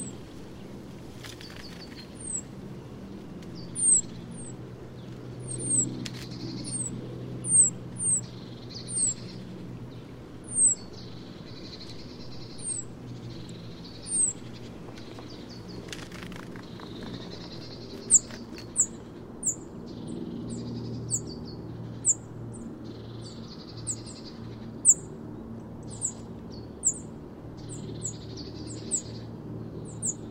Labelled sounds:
Cirl Bunting (Emberiza cirlus)